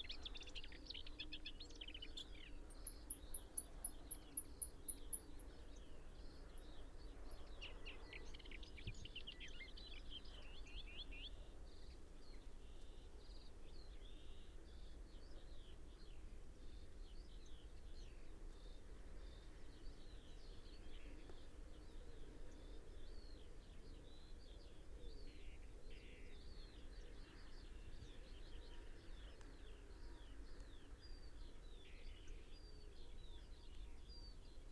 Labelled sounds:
Lesser Whitethroat (Curruca curruca)